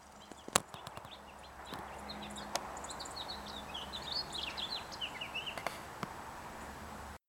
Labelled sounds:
House Finch (Haemorhous mexicanus)
- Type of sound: song
- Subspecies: frontalis
- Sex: male
- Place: Massachusetts (near Concord), Middlesex County, Massachusetts, United States
- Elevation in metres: 50
- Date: 2017-01-19 13:00
- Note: Same bird as in XC351451